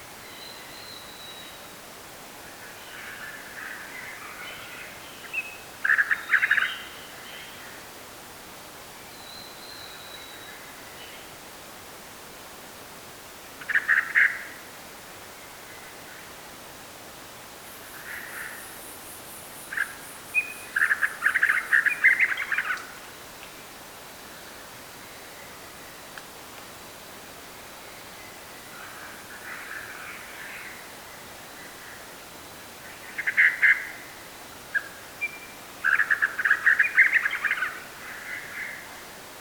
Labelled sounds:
Little Greenbul (Eurillas virens)
- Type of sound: song